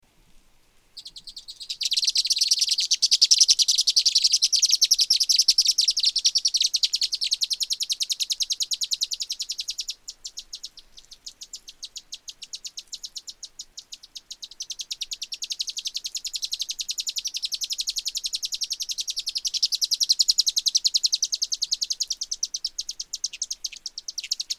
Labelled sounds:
Tawny Tit-Spinetail (Sylviorthorhynchus yanacensis)
- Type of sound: duet, song
- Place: Abra Malaga, Cusco, Peru
- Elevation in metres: 4100
- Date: 2011-03-23 13:00
- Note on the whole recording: song from a pair of birds in response to playback of XC74469